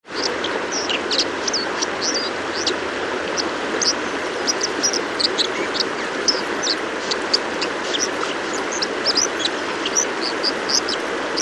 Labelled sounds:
White-throated Dipper (Cinclus cinclus)
- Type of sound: call, song
- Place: Kronkvarn, Tibro, Västergötland, Sweden
- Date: 2009-02-07
- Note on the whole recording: Song in verry stream water